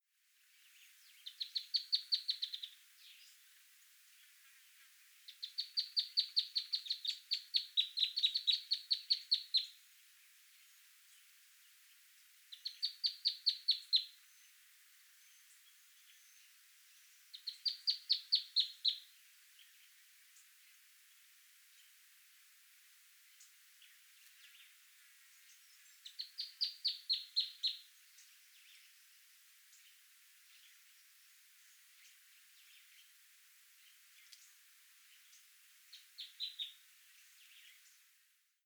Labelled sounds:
Chaco Earthcreeper (Tarphonomus certhioides)
- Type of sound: song
- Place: Reserva estrica Quebrada de las higueritas, Argentina
- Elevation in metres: 650
- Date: 2018-03-04 08:00